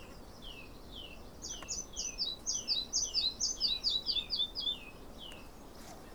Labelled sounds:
Red-breasted Flycatcher (Ficedula parva)
- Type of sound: song
- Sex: male
- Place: Ouessant, Cost Ar Reun, France
- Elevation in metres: 20
- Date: 2023-05-21 11:00
- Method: in the hand